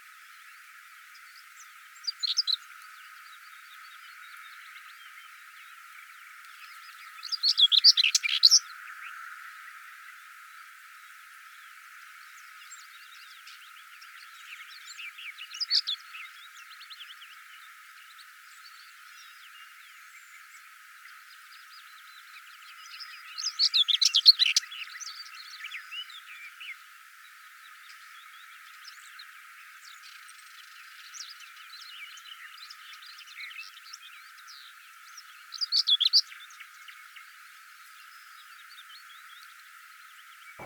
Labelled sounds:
Common Whitethroat (Curruca communis)
- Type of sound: song